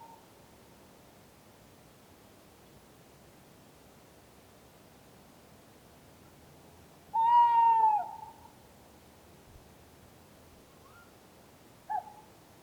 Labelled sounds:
Tawny Owl (Strix aluco)
- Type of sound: song